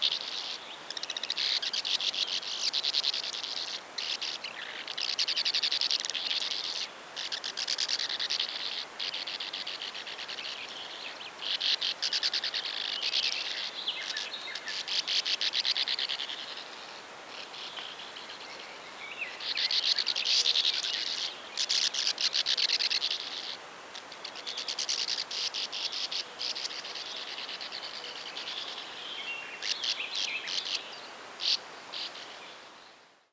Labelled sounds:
Sand Martin (Riparia riparia)